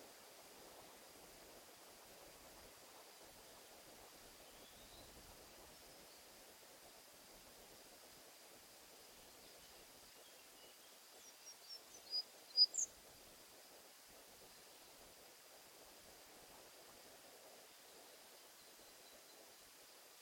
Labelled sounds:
Semicollared Flycatcher (Ficedula semitorquata)
- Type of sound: song